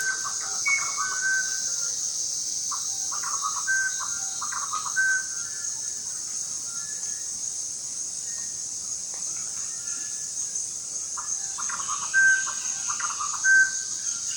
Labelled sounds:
Song Wren (Cyphorhinus phaeocephalus)
- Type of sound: song
- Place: Pipeline Road, Soberania National Park, Panama
- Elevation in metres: 70
- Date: 2020-08-04 08:16
- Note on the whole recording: The song at 0:39 is a Striped Rocket Frog (not a bird)